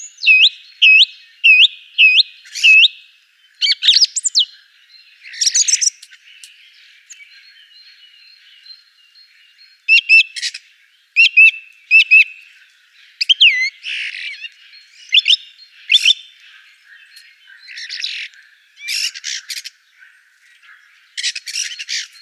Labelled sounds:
Song Thrush (Turdus philomelos)
- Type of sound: song